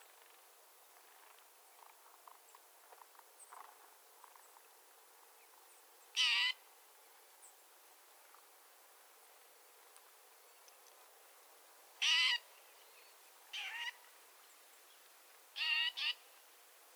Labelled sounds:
Loggerhead Shrike (Lanius ludovicianus)
- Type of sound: song